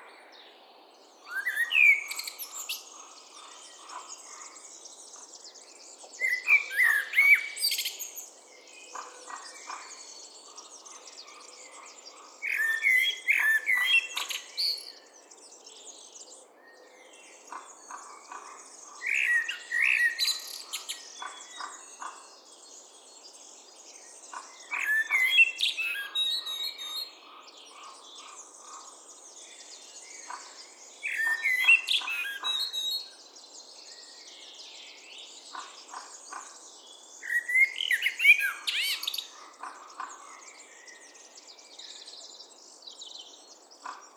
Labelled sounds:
Common Blackbird (Turdus merula)
- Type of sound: song